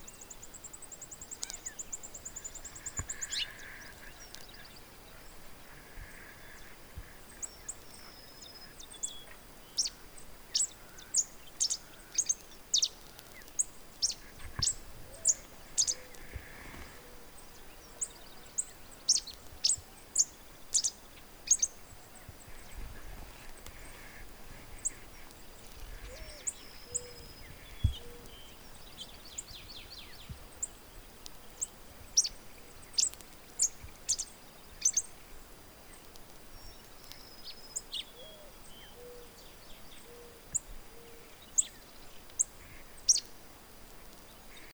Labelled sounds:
Botteri's Sparrow (Peucaea botterii)
- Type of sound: song